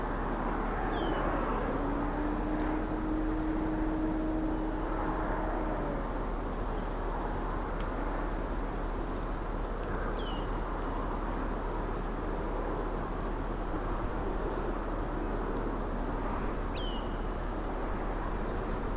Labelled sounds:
European Golden Plover (Pluvialis apricaria)
- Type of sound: nocturnal flight call
- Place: Mouroux, Seine-et-Marne, Île-de-France, France
- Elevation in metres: 140
- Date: 2023-03-11 03:00